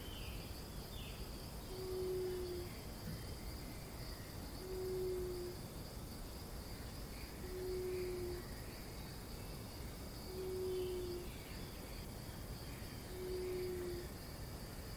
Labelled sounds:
Ruddy Quail-Dove (Geotrygon montana)
- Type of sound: song